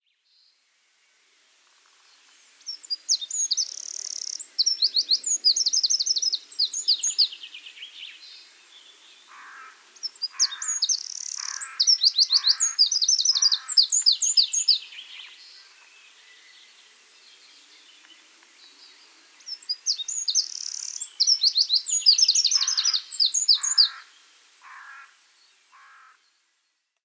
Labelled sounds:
Eurasian Wren (Troglodytes troglodytes)
- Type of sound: song
- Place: Parco Naturale Regionale della Lessinia, Verona, Veneto, Italy
- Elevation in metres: 1400
- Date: 2017-04-01 09:00